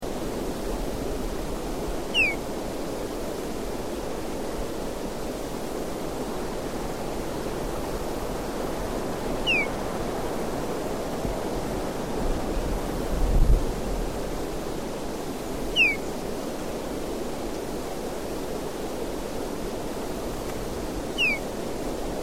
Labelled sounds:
Golden-rumped Euphonia (Chlorophonia cyanocephala)
- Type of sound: call
- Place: Along road down to the Río Khatu; near Inquisivi, La Paz 2050 -, Bolivia
- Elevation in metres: 2900
- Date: 1994-02-02 10:15